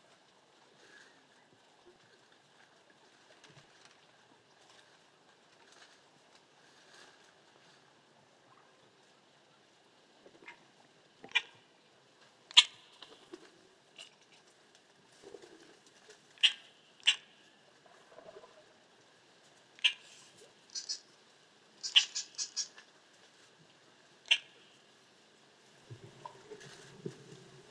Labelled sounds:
Pied-billed Grebe (Podilymbus podiceps)